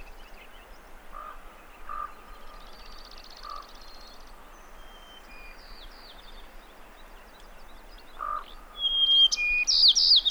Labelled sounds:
White-crowned Sparrow (Zonotrichia leucophrys)
- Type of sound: song